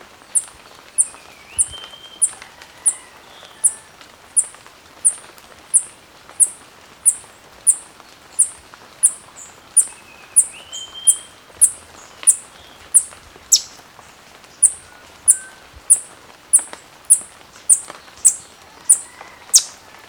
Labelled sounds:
Common Bush Tanager (Chlorospingus flavopectus)
- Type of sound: song